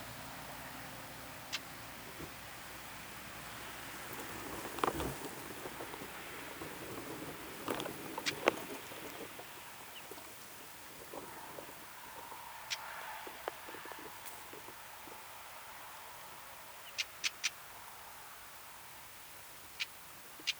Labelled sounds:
Booted Warbler (Iduna caligata)